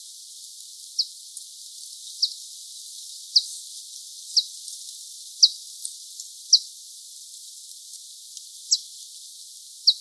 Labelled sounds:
Rufous-collared Sparrow (Zonotrichia capensis)
- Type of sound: call
- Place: Parque Nacional El Palmar, Departamento Colón, Entre Ríos, Argentina
- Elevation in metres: 30
- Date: 2023-07-17 16:00